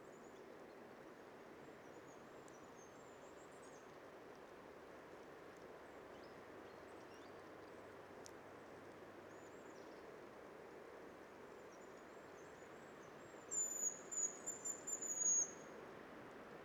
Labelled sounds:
Hazel Grouse (Tetrastes bonasia)
- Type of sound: song